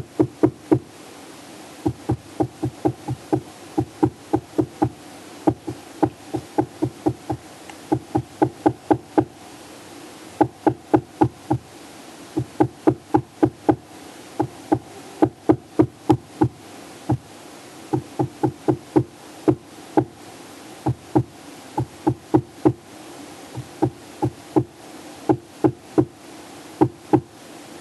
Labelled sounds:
Black Woodpecker (Dryocopus martius)
- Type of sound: drumming